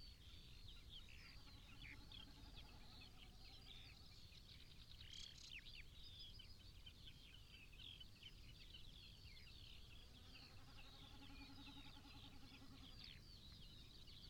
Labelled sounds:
Common Snipe (Gallinago gallinago)